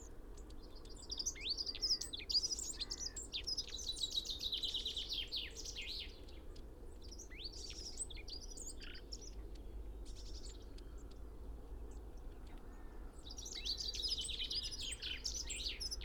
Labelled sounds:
Dunnock (Prunella modularis)
- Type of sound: song